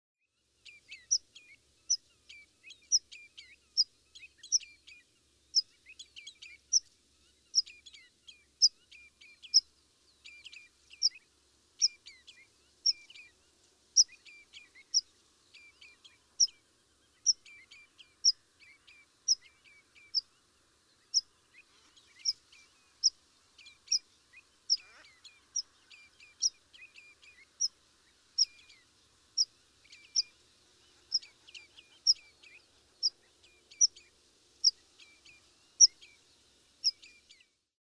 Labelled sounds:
Meadow Pipit (Anthus pratensis)
- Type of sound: call
- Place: Scherpenisse, Tholen, Zeeland, Netherlands
- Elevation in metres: 0
- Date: 2019-05-23 08:30
- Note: Calls of bird perched